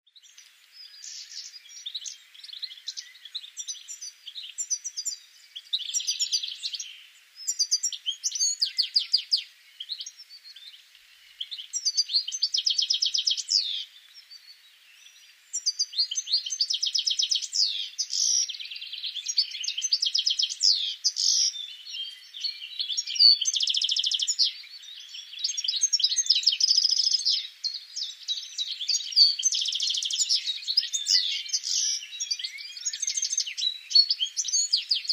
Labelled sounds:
European Goldfinch (Carduelis carduelis)
- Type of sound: song
- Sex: male
- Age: adult
- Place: Gmina Białowieża (near Białowieża), Hajnówka County, Podlaskie Voivodeship, Poland
- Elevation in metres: 150
- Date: 2020-05-17 01:00
- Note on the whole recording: Natural breeding place deep in the riverine forest - about 2 km from the edge of forest